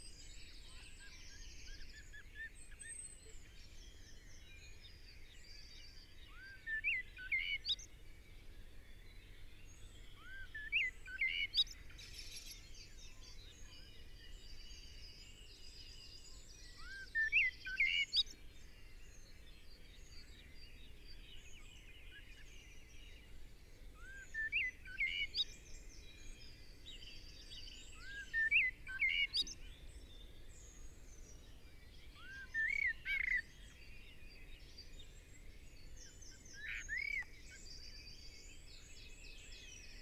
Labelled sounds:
Common Blackbird (Turdus merula)
- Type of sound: song
- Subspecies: merula
- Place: Ryedale District (near Helperthorpe), North Yorkshire, England, United Kingdom
- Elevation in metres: 80
- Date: 2020-04-09 06:47